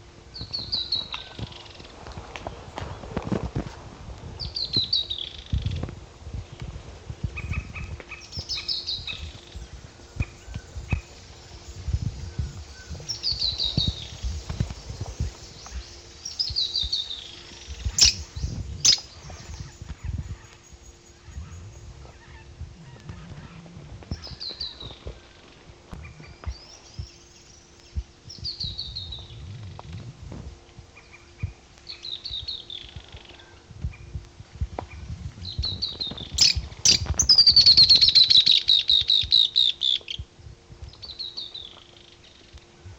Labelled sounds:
Russet-mantled Softtail (Thripophaga berlepschi)